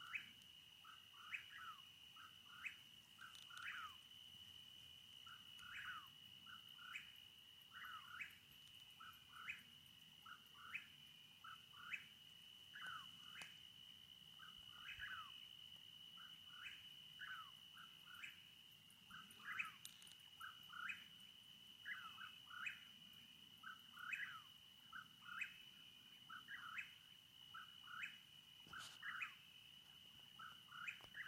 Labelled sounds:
Mexican Whip-poor-will (Antrostomus arizonae)